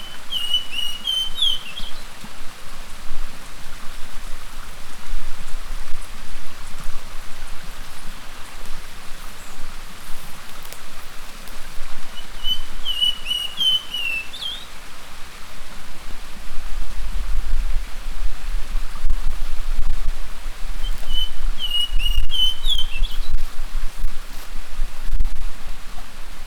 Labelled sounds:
Blue-black Grosbeak (Cyanoloxia cyanoides)
- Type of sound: song